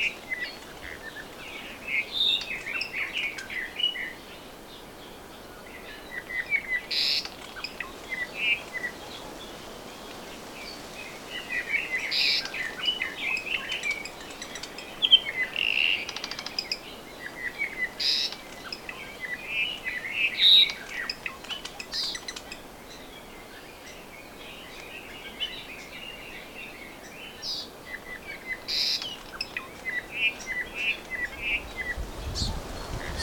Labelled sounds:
Apapane (Himatione sanguinea)
- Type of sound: song